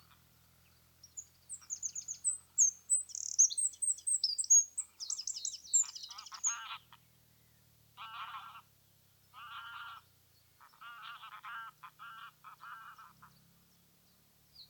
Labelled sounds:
Eurasian Wren (Troglodytes troglodytes)
- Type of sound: subsong
- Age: adult
- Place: Fjerritslev, Jammerbugt Municipality, North Denmark Region, Denmark
- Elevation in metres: 0
- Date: 2021-04-20 09:20
- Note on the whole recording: Bird perched in bush (1-2 m.). High-pass filtering to mitigate wind noise. Minor noise reduction